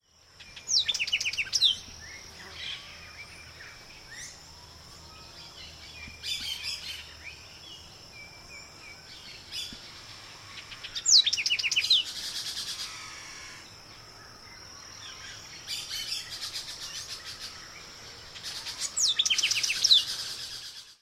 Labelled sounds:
House Wren (Troglodytes aedon)
- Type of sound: song
- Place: Grounds of Los Tarrales, Guatemala
- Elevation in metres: 750
- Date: 2018-07-26 07:00
- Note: Singing in Casona garden; many Orange-chinned Parakeets also present